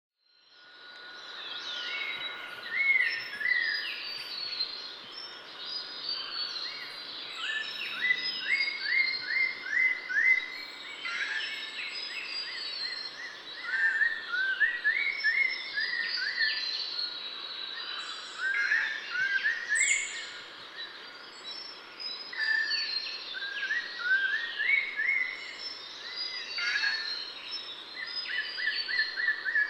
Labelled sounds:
Chestnut-hooded Laughingthrush (Pterorhinus treacheri)
- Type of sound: song
- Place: Mount Kinabalu lower slopes, Sabah, Borneo, Malaysia
- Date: 2017-02-05 06:15